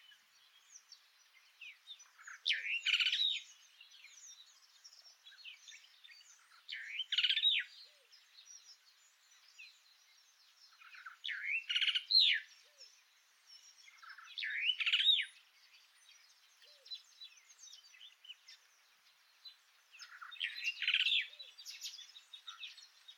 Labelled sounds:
Rüppell's Starling (Lamprotornis purpuroptera)
- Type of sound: song